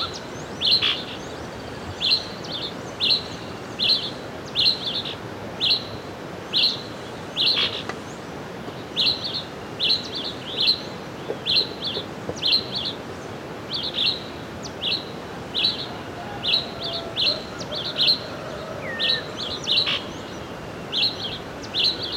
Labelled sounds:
Sierran Elaenia (Elaenia pallatangae)
- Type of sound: dawn song